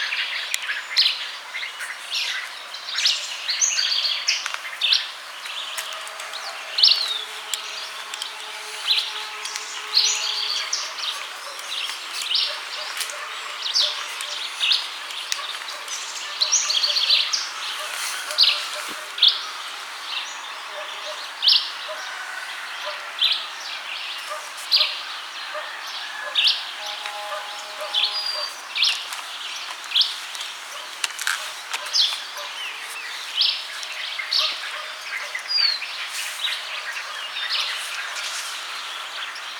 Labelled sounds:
Yellow-green Vireo (Vireo flavoviridis)
- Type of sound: song